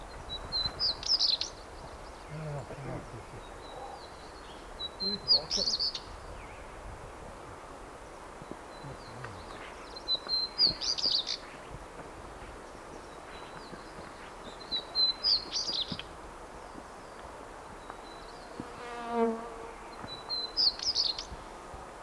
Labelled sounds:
White-bellied Redstart (Luscinia phaenicuroides)
- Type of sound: song
- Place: Kanda Shan Pass, Qinghai, China
- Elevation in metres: 4000
- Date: 2013-06-12 09:45